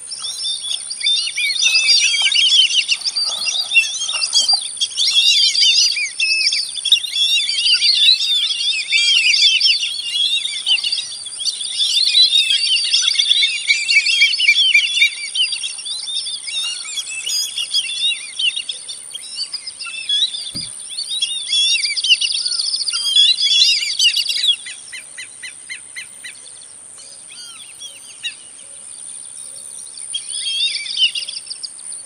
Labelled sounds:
Black-bellied Whistling Duck (Dendrocygna autumnalis)
- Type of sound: alarm call, song
- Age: adult
- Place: Setor Samambaia, mata seca, perto da UFG-Agronomia, Goiânia-Goiás, Brazil
- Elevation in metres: 750
- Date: 2021-12-08 8:07